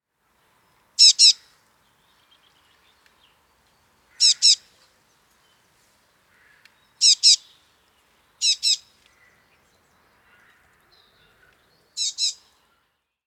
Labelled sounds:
Eurasian Blue Tit (Cyanistes caeruleus)
- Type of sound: call
- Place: Tiptree, Essex, England, United Kingdom
- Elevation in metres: 30
- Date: 2018-04-05 17:00